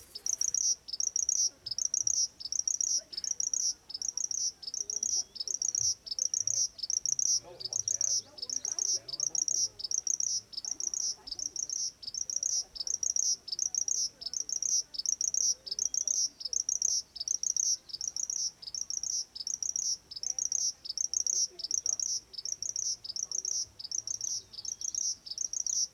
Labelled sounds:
Spotted Bush Warbler (Locustella thoracica)
- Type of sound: song
- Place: Riyueping, Xiling Snow Mountain, Chengdu, Sichuan, China
- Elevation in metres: 3200
- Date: 2022-07-01 9:44